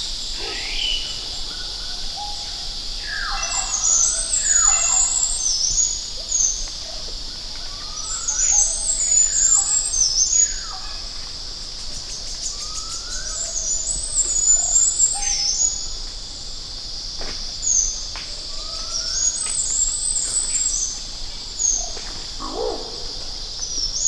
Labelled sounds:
Numfor Leaf Warbler (Phylloscopus maforensis)
- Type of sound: song